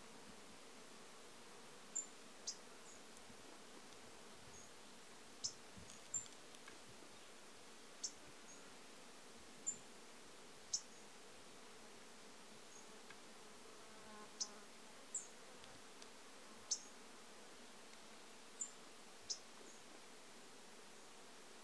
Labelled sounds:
Lucy's Warbler (Leiothlypis luciae)
- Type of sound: call